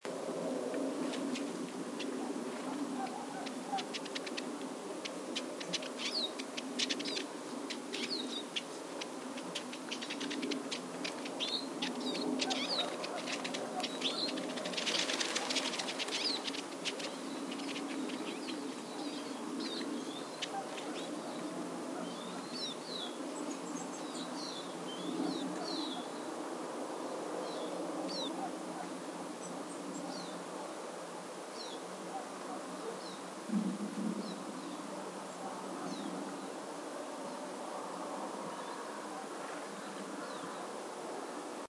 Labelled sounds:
Eurasian Siskin (Spinus spinus)
- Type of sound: call in flock
- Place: Stawy w Starym Brusie, Poland
- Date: 2009-11-22 14:20